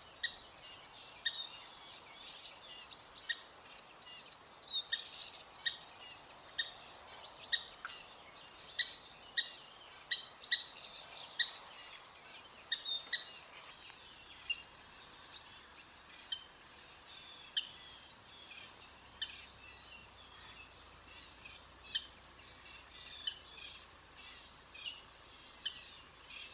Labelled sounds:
Water Rail (Rallus aquaticus)
- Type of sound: alarm call